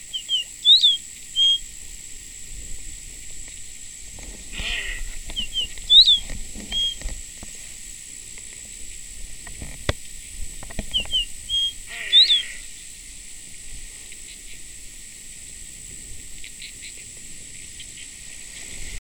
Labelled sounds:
Ibera Seedeater (Sporophila digiacomoi)
- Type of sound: song